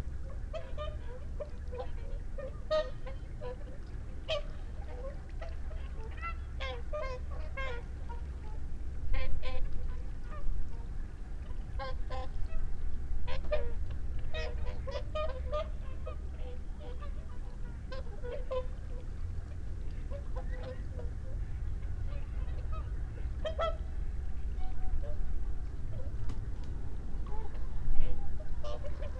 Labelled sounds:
Whooper Swan (Cygnus cygnus)